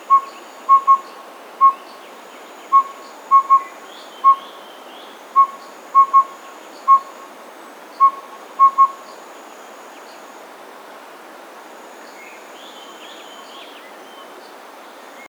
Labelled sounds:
Collared Owlet (Taenioptynx brodiei)
- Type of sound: song